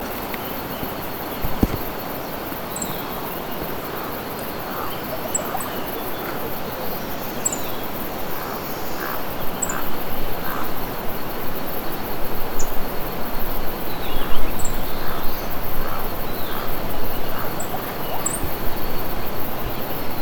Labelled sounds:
Blue-browed Tanager (Tangara cyanotis)
- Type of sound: call
- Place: Coroico, La Paz, BO, Bolivia
- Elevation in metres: 1800
- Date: 2005-11-21 08:50
- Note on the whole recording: track T457. Habitat: Roadside, cloudforest. Weather: Overcast, cool. Perch height: 15m. Distance to observer: 20m. Id-ed by: Sight. Sex of main vocalizer: ?. Number vocalizing: 1